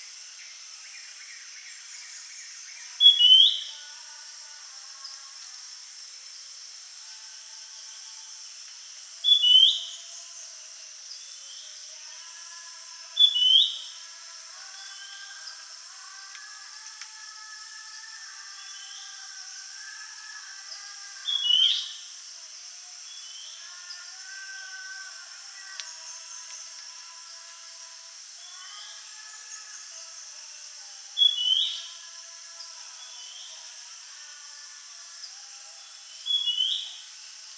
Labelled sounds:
Javan Black-capped Babbler (Pellorneum capistratum)
- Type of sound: song